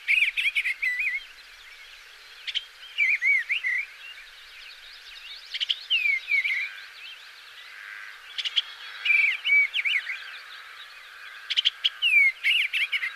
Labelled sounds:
Eastern Bluebird (Sialia sialis)
- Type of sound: dawn song